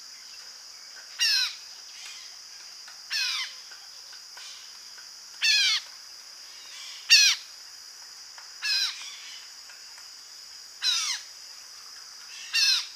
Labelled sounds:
Grey Catbird (Dumetella carolinensis)
- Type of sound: call